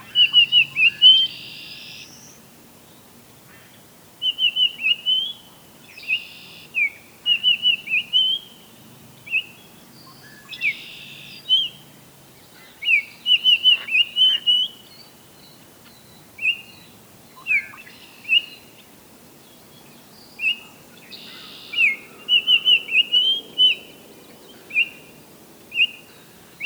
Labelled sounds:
Baltimore Oriole (Icterus galbula)
- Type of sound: song